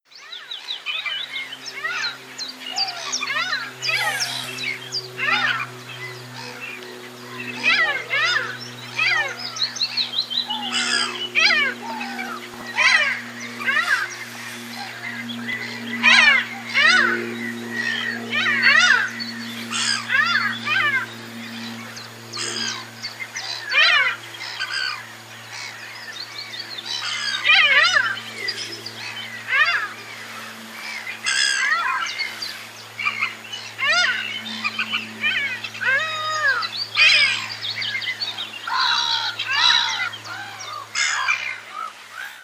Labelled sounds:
Mediterranean Gull (Ichthyaetus melanocephalus)
- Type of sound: call
- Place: Vorarlberger Rheindelta, Austria
- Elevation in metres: 400
- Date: 2014-05-01 21:00